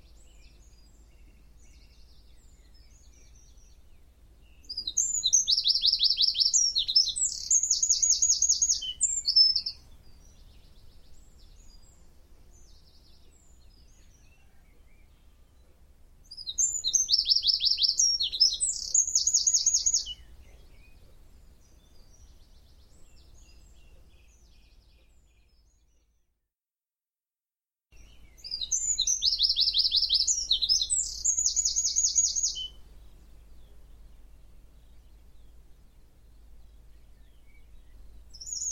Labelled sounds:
Eurasian Wren (Troglodytes troglodytes)
- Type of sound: song